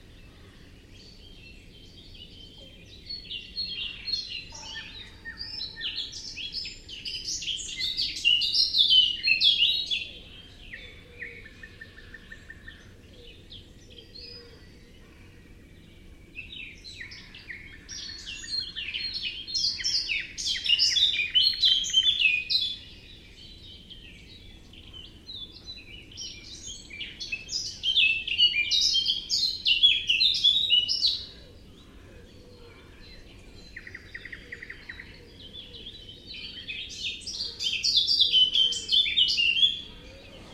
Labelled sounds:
Eurasian Blackcap (Sylvia atricapilla)
- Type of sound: song